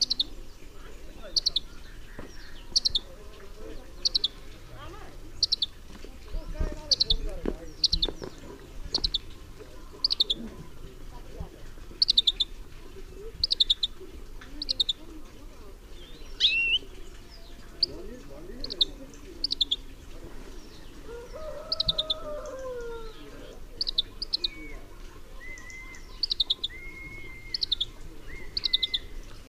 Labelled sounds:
Yellow-breasted Greenfinch (Chloris spinoides)
- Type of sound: call